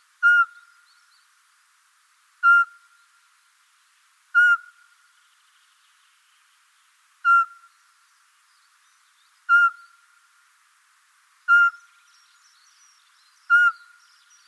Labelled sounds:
Eurasian Pygmy Owl (Glaucidium passerinum)
- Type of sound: song